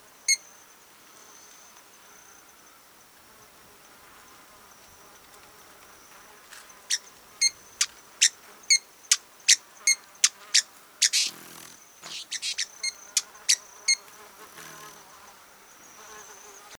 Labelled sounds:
Hooded Visorbearer (Augastes lumachella)
- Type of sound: song